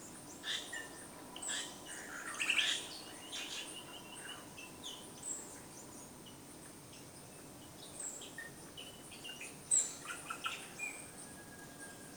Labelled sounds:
Hair-crested Drongo (Dicrurus hottentottus)
- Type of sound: song